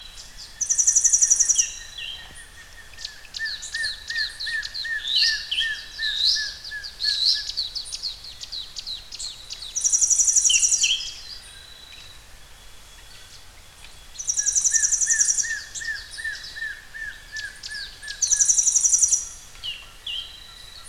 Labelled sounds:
Temminck's Seedeater (Sporophila falcirostris)
- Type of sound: song
- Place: Intervales National Park, Sao Paulo, Brazil
- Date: 2004-08-05 10:15
- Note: ID certainty 100%. (Archiv. tape 331 side A track 13 seq. B)